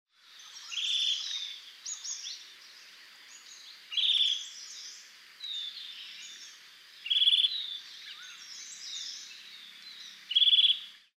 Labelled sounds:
Chestnut-bellied Nuthatch (Sitta cinnamoventris)
- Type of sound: call
- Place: Mohan area, Corbett NP buffer zone, Uttarakhand, India
- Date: 2019-04-10 17:00